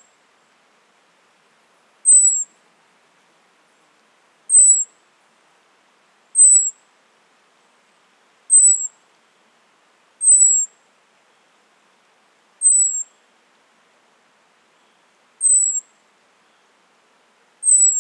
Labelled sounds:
European Robin (Erithacus rubecula)
- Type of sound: alarm call